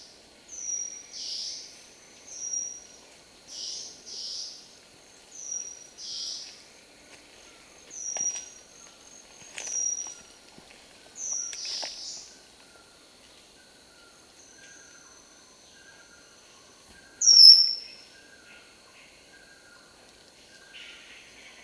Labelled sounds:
White-crowned Forktail (Enicurus leschenaulti)
- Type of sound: call